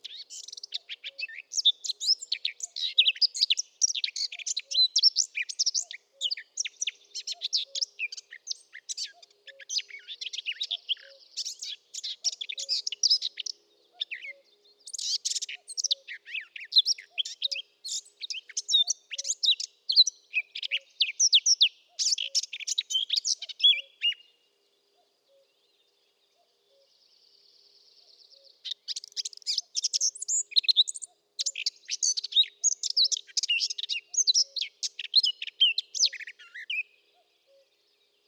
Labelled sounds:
Eurasian Blackcap (Sylvia atricapilla)